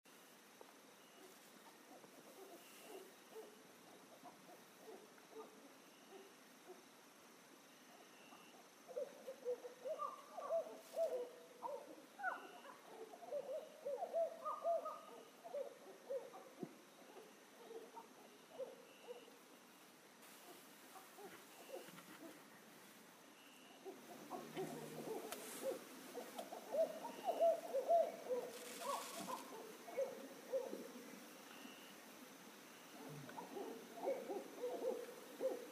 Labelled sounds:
Fulvous Owl (Strix fulvescens)
- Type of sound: call, song
- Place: Campamento El Triunfo, Chiapas, Mexico
- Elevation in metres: 1900
- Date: 2015-03-23 02:40
- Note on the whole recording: chorus of birds, with some excited calling and counter-singing, but a little soft; involves same territories as on other nights